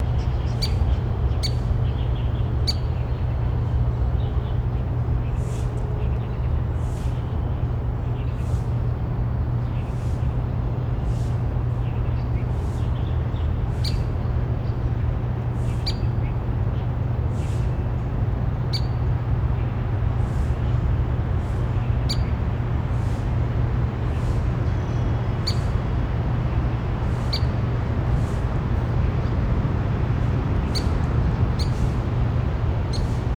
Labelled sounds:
Grey-capped Pygmy Woodpecker (Yungipicus canicapillus)
- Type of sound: song
- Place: Zhongzheng Park, Kaohsiung City, Taiwan
- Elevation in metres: 10
- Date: 2018-02-17 08:57